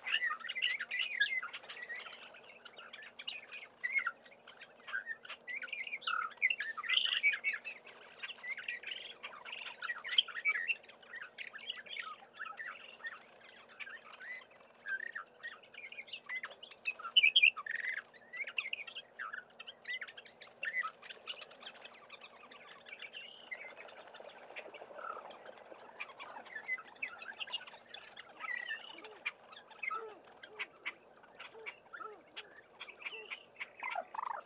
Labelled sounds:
Lesser Swamp Warbler (Acrocephalus gracilirostris)